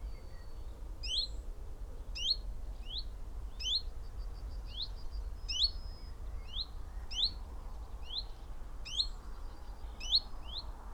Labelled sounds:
Common Chiffchaff (Phylloscopus collybita)